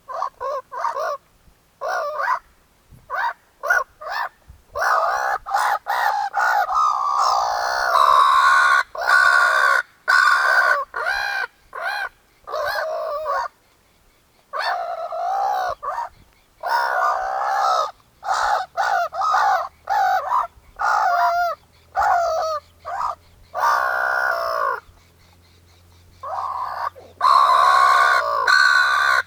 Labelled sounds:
Black-headed Gull (Chroicocephalus ridibundus)